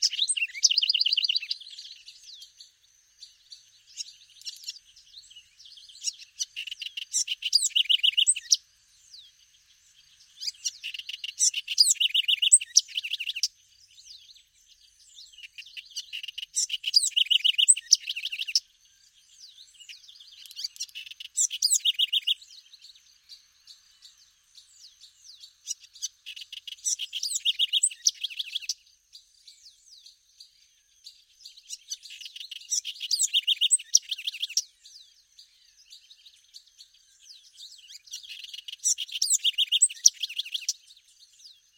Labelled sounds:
House Wren (Troglodytes aedon)
- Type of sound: song